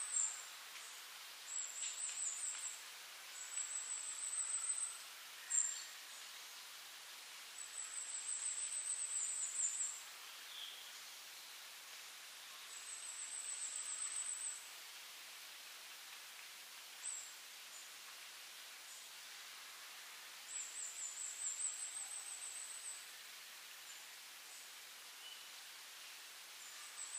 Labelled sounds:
Common Firecrest (Regulus ignicapilla)